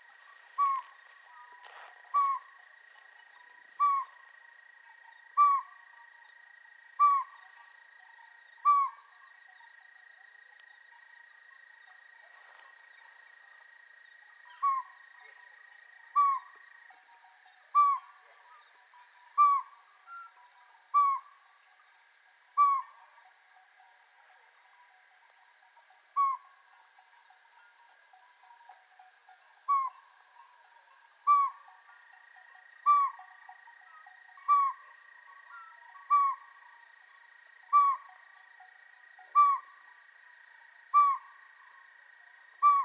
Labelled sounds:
Baja Pygmy Owl (Glaucidium hoskinsii)
- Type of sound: call